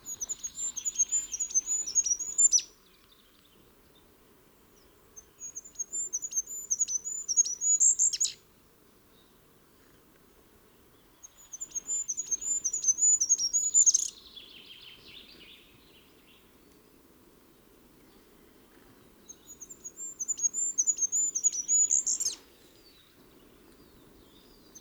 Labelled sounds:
Goldcrest (Regulus regulus)
- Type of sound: song